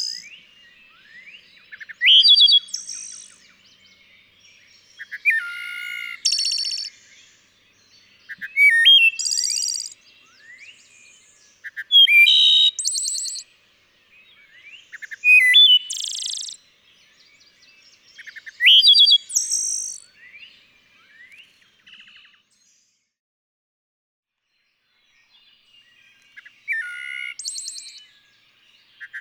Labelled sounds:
Wood Thrush (Hylocichla mustelina)
- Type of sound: dawn song